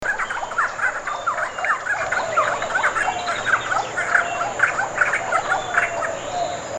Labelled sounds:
Giant Wren (Campylorhynchus chiapensis)
- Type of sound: song
- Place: nr Puerto Arista, Chiapas, Mexico
- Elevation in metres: 10
- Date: 2015-03-23 07:28